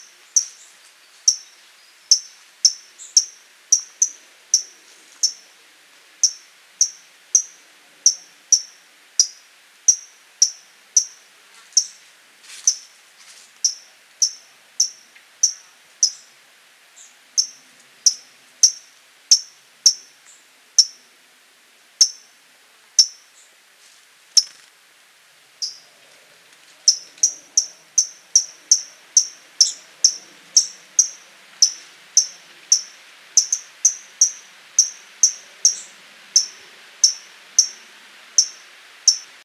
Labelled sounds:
Flavescent Warbler (Myiothlypis flaveola)
- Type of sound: call